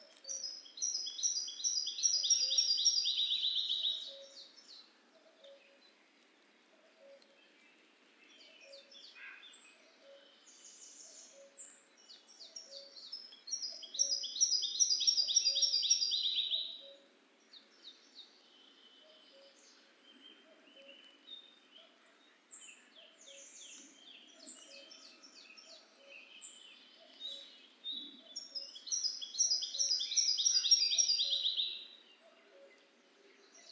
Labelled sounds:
Red-breasted Flycatcher (Ficedula parva)
- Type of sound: song
- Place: Oder-Spree (near Grunow-Dammendorf), Brandenburg, Germany
- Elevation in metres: 80
- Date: 2022-06-04 07:52